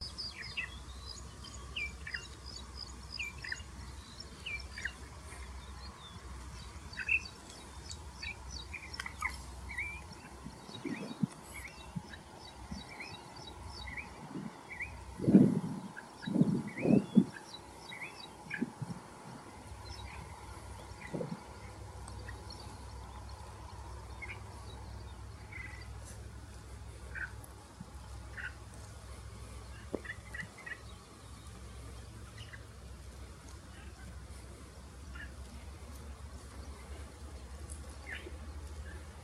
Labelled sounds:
Basra Reed Warbler (Acrocephalus griseldis)
- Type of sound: song
- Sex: male
- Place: Riyadh, Riyadh Province, Saudi Arabia
- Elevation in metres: 480
- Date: 2018-05-19 09:00
- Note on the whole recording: A second of the three males seemingly singing on territory perhaps 50 meters or more apart. Only one sang visibly from the top of the reed bed earlier in the morning, of which I have a video recording. These recordings were made an hour or so later and the BRWs were tucked down in the reeds, mostly out of sight aside from occasional glimpses, and their singing was more subdued